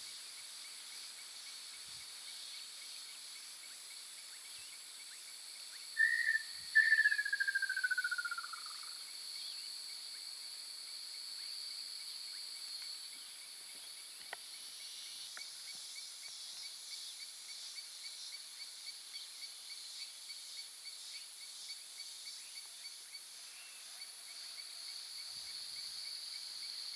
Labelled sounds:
Small-billed Tinamou (Crypturellus parvirostris)
- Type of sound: subsong